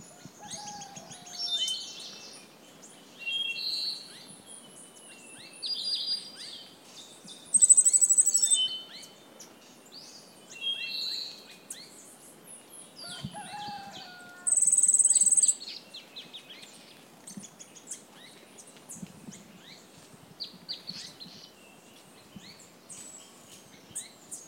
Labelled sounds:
Andean Solitaire (Myadestes ralloides)
- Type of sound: song